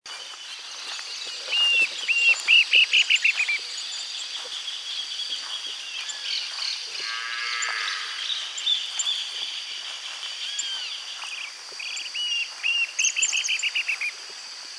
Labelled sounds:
Narrow-billed Woodcreeper (Lepidocolaptes angustirostris)
- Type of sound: song
- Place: Estancia El Cutal, Beni Dept, Bolivia
- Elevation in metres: 150
- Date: 2012-09-08 06:00